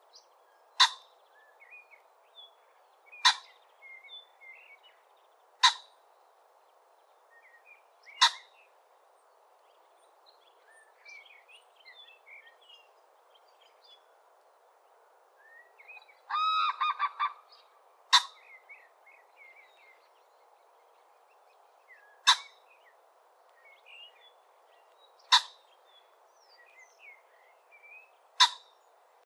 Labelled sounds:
Common Pheasant (Phasianus colchicus)
- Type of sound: call
- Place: Friedrichshof (bei Dannenreich) (near Heidesee), Brandenburg, Germany
- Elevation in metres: 40
- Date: 2020-03-09 06:23